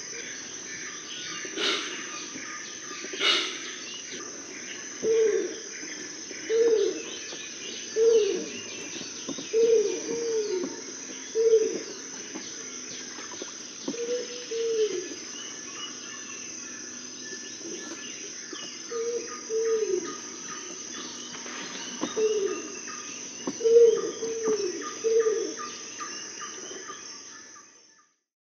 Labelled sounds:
Bornean Ground Cuckoo (Carpococcyx radiceus)